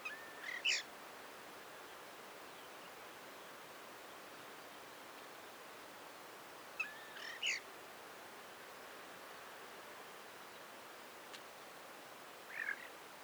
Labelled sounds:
Common Starling (Sturnus vulgaris)
- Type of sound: song